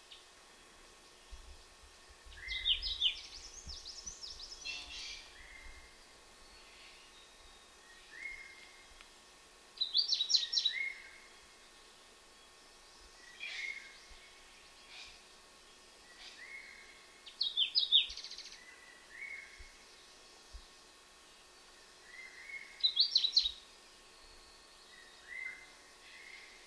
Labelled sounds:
Golden Pheasant (Chrysolophus pictus)
- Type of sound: call